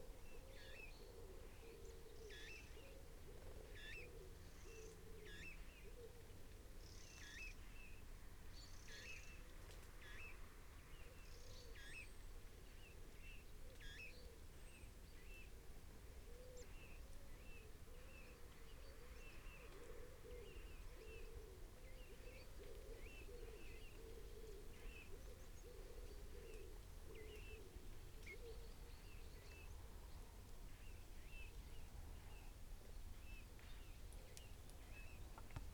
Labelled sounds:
Eurasian Bullfinch (Pyrrhula pyrrhula)
- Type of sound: call